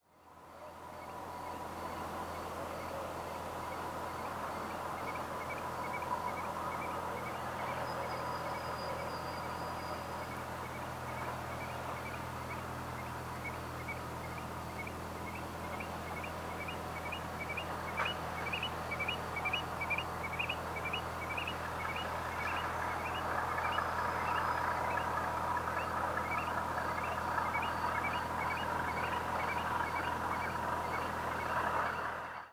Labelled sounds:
Eurasian Stone-curlew (Burhinus oedicnemus)
- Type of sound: nocturnal flight call
- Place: Castro Marim, Castro Marim, Faro, Portugal
- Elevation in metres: 30
- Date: 2020-04-24 22:19